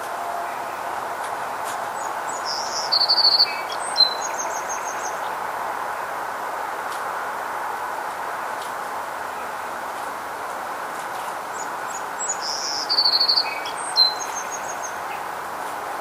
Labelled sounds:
Song Sparrow (Melospiza melodia)
- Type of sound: song